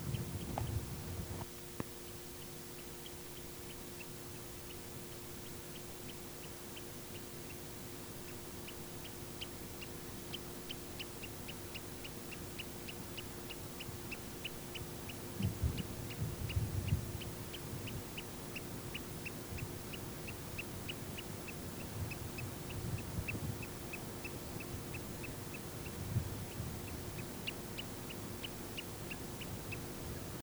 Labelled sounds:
Cordilleran Canastero (Asthenes modesta)
- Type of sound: call